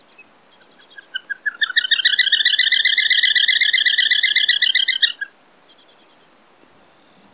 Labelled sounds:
Least Sandpiper (Calidris minutilla)
- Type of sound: call
- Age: adult
- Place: Roche Moutonnee, North Slope, Alaska, United States
- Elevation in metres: 800
- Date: 2021-06-04 07:15